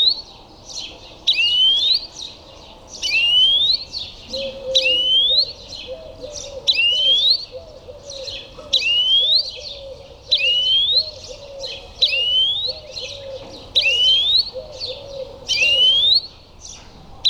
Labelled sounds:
European Greenfinch (Chloris chloris)
- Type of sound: call